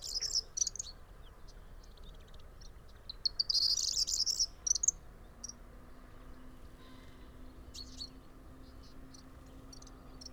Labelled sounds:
Corn Bunting (Emberiza calandra)
- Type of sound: song